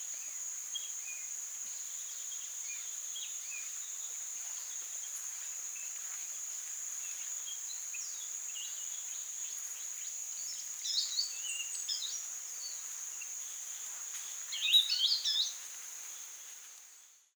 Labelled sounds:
African Shrike-flycatcher (Megabyas flammulatus)
- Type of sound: call